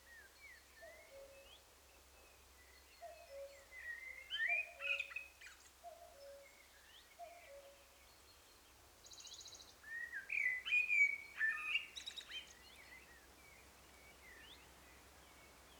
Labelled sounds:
Common Blackbird (Turdus merula)
- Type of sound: song